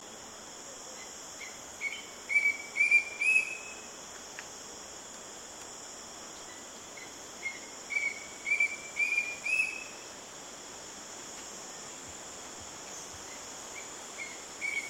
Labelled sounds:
Bright-rumped Attila (Attila spadiceus)
- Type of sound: song
- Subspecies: spadiceus
- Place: Sentier Rorota, Remire-Montjoly, Cayenne, French Guiana
- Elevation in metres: 100
- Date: 2017-08-28 13:00
- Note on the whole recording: Recorded near the shrubby border of a secondary forest